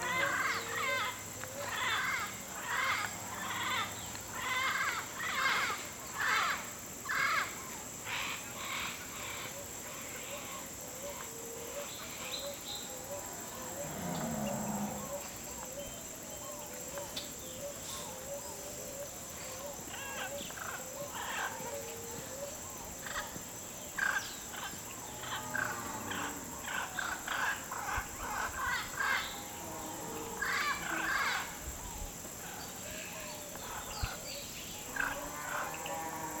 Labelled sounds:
Yellow-naped Amazon (Amazona auropalliata)
- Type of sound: song
- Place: El Transito, San Miguel, El Salvador
- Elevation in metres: 30
- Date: 2017-07-16 09:30